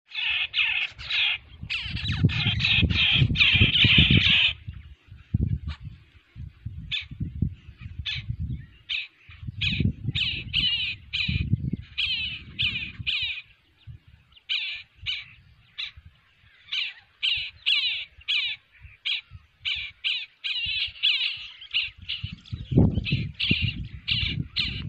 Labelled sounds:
Northern Pied Babbler (Turdoides hypoleuca)
- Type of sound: alarm call, call
- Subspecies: hypoleuca
- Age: adult, juvenile
- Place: Mandegee farm, oloitoktok, Kenya
- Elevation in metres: 1500
- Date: 2020-12-22 8:12
- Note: a family group calling near a juvenile bird